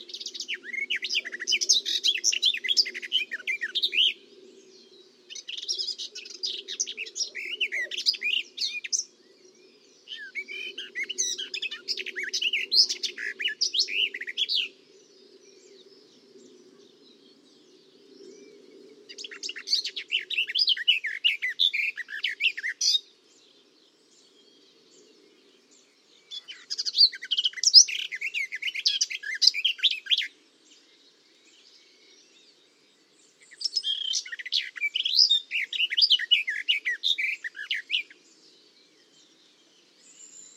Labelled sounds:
Garden Warbler (Sylvia borin)
- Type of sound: song